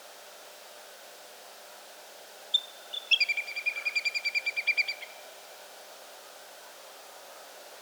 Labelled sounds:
Little Grebe (Tachybaptus ruficollis)
- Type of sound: flight call, nocturnal flight call
- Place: Aljarafe (near Sanlúcar la Mayor), Sevilla, Andalucía, Spain
- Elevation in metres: 140
- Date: 2024-04-01 03:15
- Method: in the hand